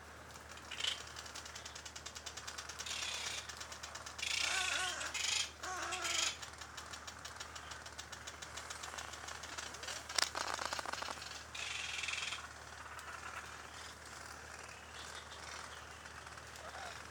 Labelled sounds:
Black Noddy (Anous minutus)
- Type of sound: call